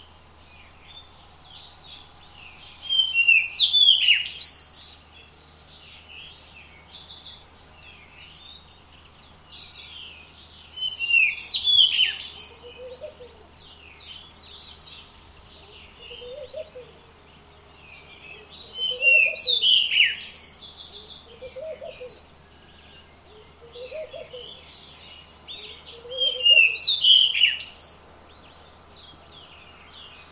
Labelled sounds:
Cape Rock Thrush (Monticola rupestris)
- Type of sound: song
- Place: Grahamstown, Western District, Eastern Cape, South Africa
- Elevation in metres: 600
- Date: 2015-10-28 06:30
- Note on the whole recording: Bird seen calling from the top of a tall tree in a suburban garden in the early morning in spring